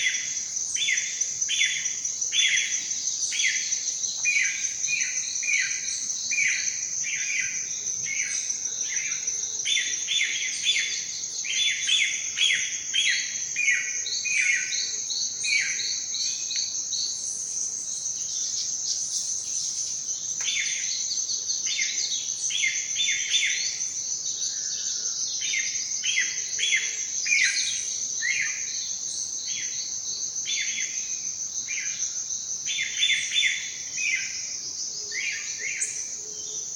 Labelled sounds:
Scarlet-rumped Cacique (Cacicus microrhynchus)
- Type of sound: song